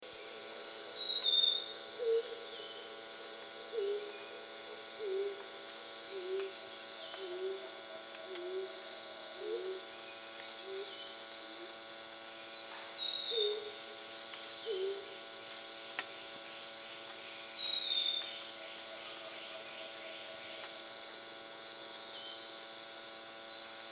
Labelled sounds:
Little Slaty Flycatcher (Ficedula basilanica)
- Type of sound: song
- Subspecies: basilanica
- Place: Mindanao: Bislig; PICOP, Philippines
- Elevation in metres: 100
- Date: 2010-04-20
- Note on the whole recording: Probably same bird as XC268936, XC268937